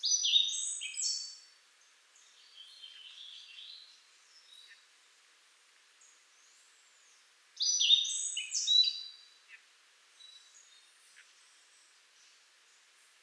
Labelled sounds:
Orange-billed Nightingale-Thrush (Catharus aurantiirostris)
- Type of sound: song